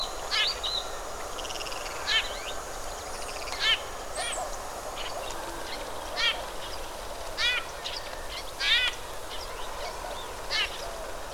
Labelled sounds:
Black-vented Oriole (Icterus wagleri)
- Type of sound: call
- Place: Monte Alban, Oaxaca 1500 -, Mexico
- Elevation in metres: 1600
- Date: 2001-03-13 06:30